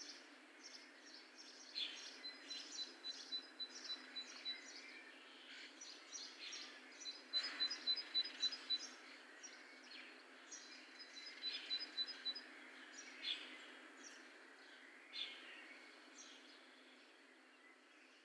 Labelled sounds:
Great Tit (Parus major)
- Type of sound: song